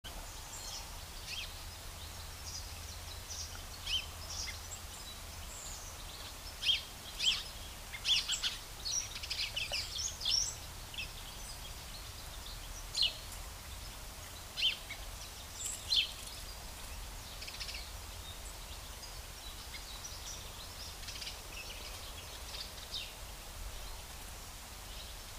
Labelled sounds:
Spanish Sparrow (Passer hispaniolensis)
- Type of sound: call, song
- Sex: male
- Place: charca de las doblas, sanlúcar la mayor, sevilla, andalucía, Spain
- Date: 2015-12-12
- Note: Esta charca es irrigada por el río Guadiamar que hace tiempo quedó contaminado por por el vertido de la presa de desechos de la mina de Aznalcóllar. Se hizo una restauración ambiental y se plantaron árboles y arbustos autóptonos formando un corredor verde que es actualmente una pieza de gran valor ecológico. La amplia charca de las doblas está rodeada por un gran cinturón de tarays, álamos y demás vegetación autóptona